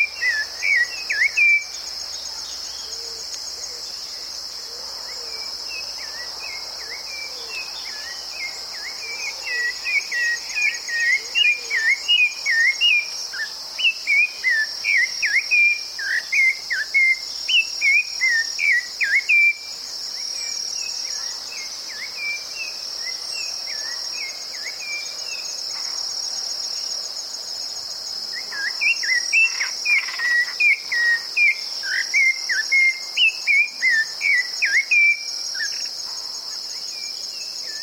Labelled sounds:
Rufous-bellied Thrush (Turdus rufiventris)
- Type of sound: song